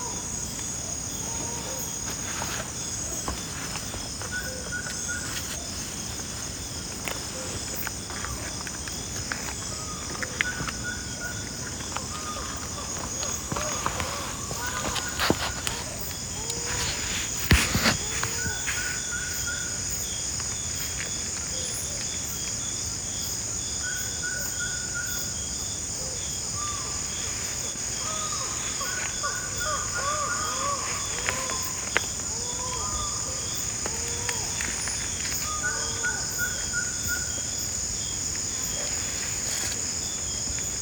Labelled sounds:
Colima Pygmy Owl (Glaucidium palmarum)
- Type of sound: song
- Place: La Cruecita, Oaxaca, Mexico
- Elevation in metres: 70
- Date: 2022-11-27 6:08
- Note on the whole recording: Natural vocalization from possible pair